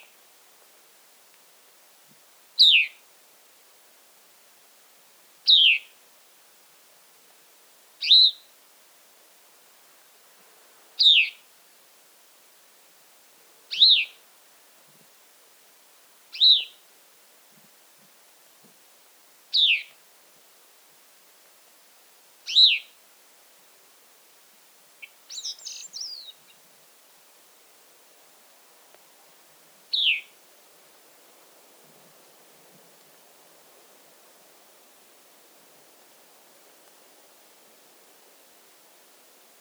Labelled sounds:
Bicknell's Thrush (Catharus bicknelli)
- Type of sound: call